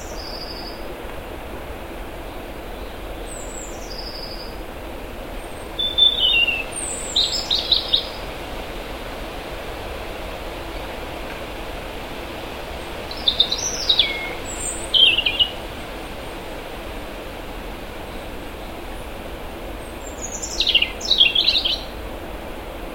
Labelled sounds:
European Robin (Erithacus rubecula)
- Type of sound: song